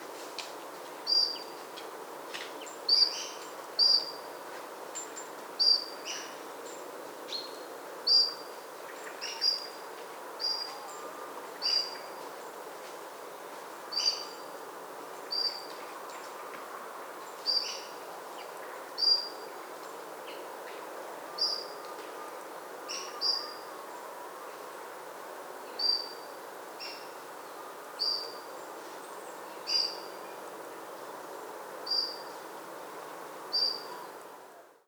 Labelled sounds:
Dunnock (Prunella modularis)
- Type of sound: call